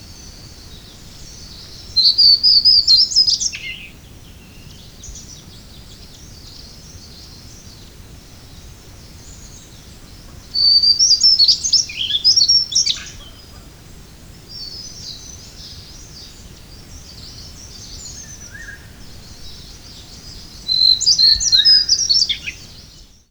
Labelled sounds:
Himalayan Shortwing (Brachypteryx cruralis)
- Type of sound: song